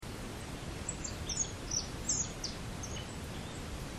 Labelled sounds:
Saffron Finch (Sicalis flaveola)
- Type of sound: song
- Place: Banhado do Maçarico, Rio Grande, Rio Grande do Sul, Brazil
- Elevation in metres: 16
- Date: 2011-10-16 12:00
- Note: In forest patch bordering wetland